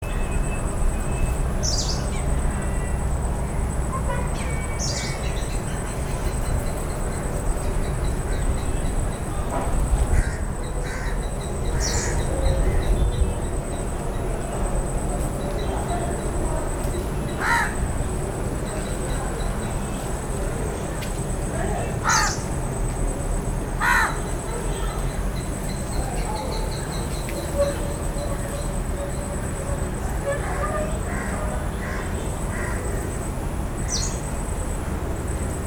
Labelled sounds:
Green Warbler (Phylloscopus nitidus)
- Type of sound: call
- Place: Bardez (near Calangute), North Goa, Goa, India
- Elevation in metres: 10
- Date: 2014-11-10 16:30